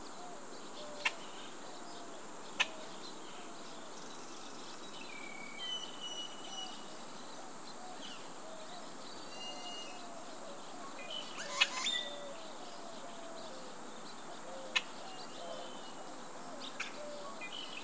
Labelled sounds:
Great-tailed Grackle (Quiscalus mexicanus)
- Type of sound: call, song
- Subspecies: nelsoni
- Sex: female, male
- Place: Lincoln Ranch, Bill Williams River, Arizona, United States
- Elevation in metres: 260
- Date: 2013-06-06
- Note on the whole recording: "Kek" calls from female and male songs. Recording made at a marsh colony at fairly remote location on the Bill Williams River adjacent to small working farm. Some intervals shortened